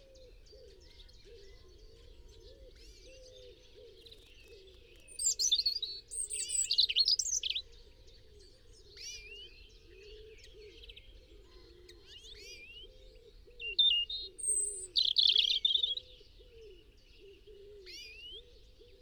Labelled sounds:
European Robin (Erithacus rubecula)
- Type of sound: song